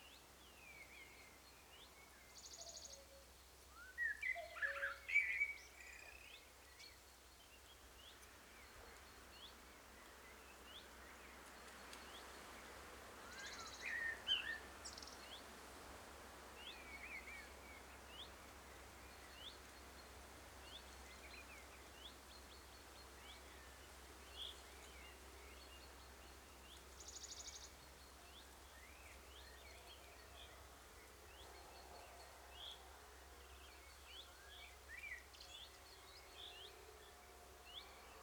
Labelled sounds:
Common Blackbird (Turdus merula)
- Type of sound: song